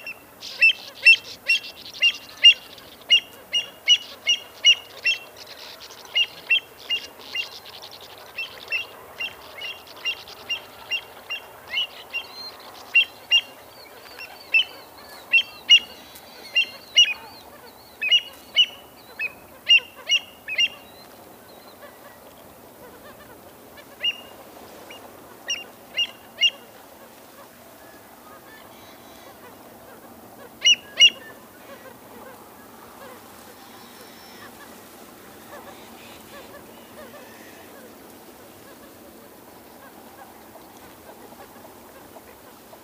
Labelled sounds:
American Avocet (Recurvirostra americana)
- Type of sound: call